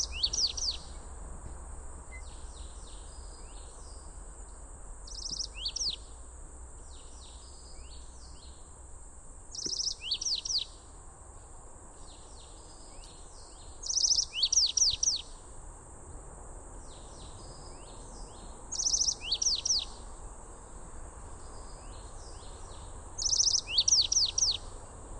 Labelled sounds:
Yellow-eyed Junco (Junco phaeonotus)
- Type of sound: song